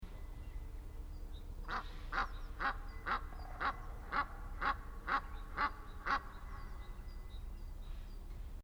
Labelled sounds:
Egyptian Goose (Alopochen aegyptiaca)
- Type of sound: call
- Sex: female
- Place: NSG Kirchheimer Wasen, Baden-Württemberg, Germany
- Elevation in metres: 180
- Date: 2014-02-23
- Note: Late morning. Single female goose swimming, calling now and then